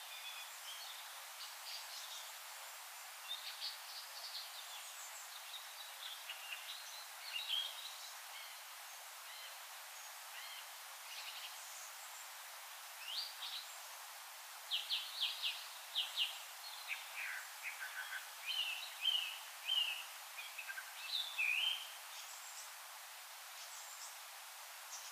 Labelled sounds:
Song Thrush (Turdus philomelos)